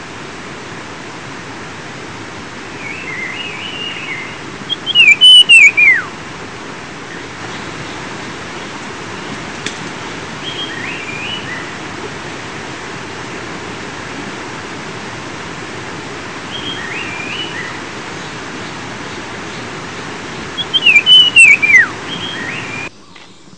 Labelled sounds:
Sikkim Wedge-billed Babbler (Stachyris humei)
- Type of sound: song